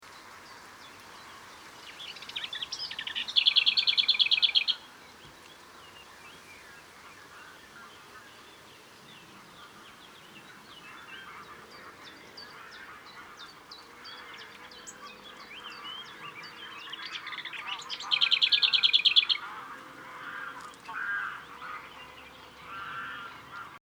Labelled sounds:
Lesser Whitethroat (Curruca curruca)
- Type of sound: song
- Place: Dillingen a.d.Donau (near Dillingen), Bavarian Swabia, Bavaria, Germany
- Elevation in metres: 440
- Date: 2014-04-13 13:00